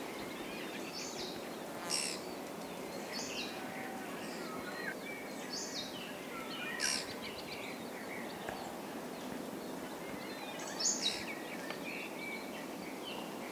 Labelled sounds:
Japanese Pygmy Woodpecker (Yungipicus kizuki)
- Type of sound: call
- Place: Gunsan, Jeollabuk-do, South Korea
- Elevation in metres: 20
- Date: 2020-06-09 06:00